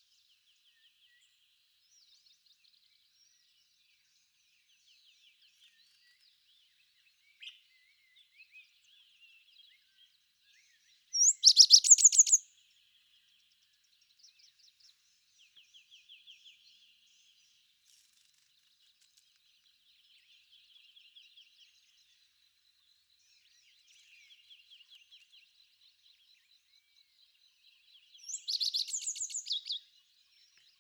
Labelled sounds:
Oaxaca Sparrow (Aimophila notosticta)
- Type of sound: song